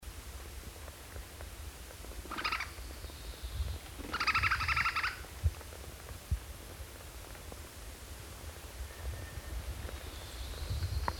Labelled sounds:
Andean Flicker (Colaptes rupicola)
- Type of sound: call, flight call
- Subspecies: cinereicapillus
- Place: Loja: páramo of Cordillera Las Lagunillas, Ecuador
- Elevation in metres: 3217
- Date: 2004-02-15 09:45
- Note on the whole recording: Flight call and song/call from treetop. Same bird as other recording from this date. Elfin forest